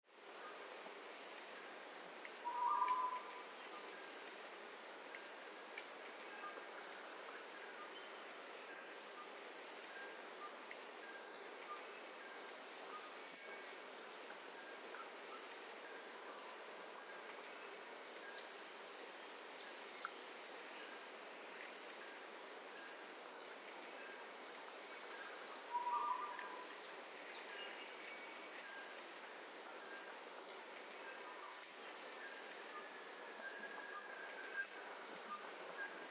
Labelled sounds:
Western Oriole (Oriolus brachyrynchus)
- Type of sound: song
- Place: Budongo Forest, Uganda
- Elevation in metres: 1100
- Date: 2015-03-14 09:40